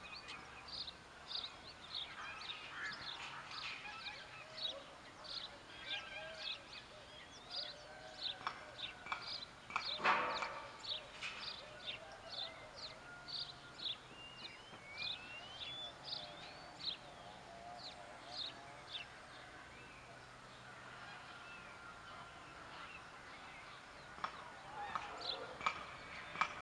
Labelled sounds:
Common Starling (Sturnus vulgaris)
- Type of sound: song